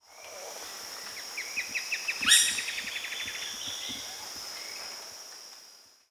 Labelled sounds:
Guianan Red Cotinga (Phoenicircus carnifex)
- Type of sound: call
- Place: Kourou, piste de la Montagne Plomb, French Guiana
- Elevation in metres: 10
- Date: 2020-07-16 17:30